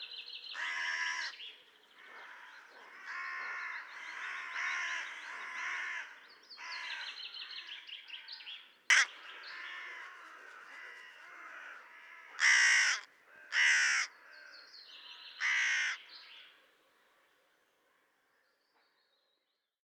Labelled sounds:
Hooded Crow (Corvus cornix)
- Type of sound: call